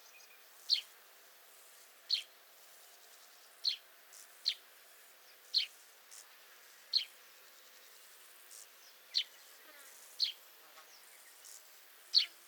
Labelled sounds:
Eurasian Tree Sparrow (Passer montanus)
- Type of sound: call